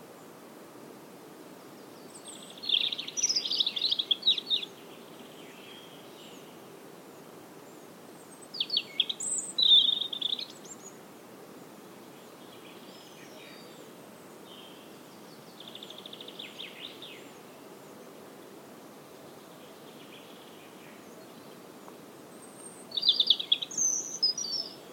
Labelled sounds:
European Robin (Erithacus rubecula)
- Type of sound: song